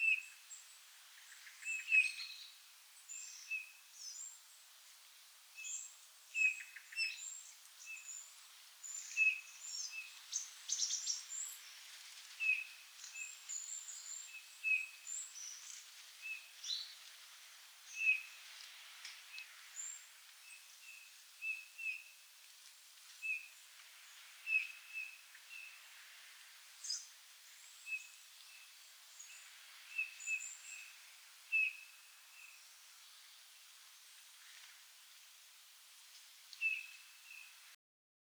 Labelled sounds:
Eurasian Bullfinch (Pyrrhula pyrrhula)